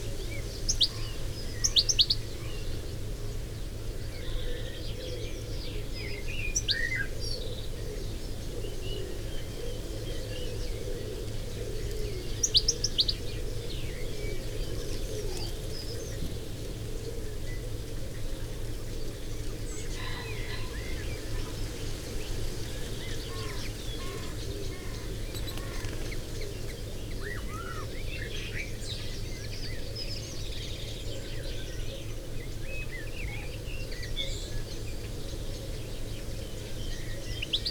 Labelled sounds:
Common Linnet (Linaria cannabina)
- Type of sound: song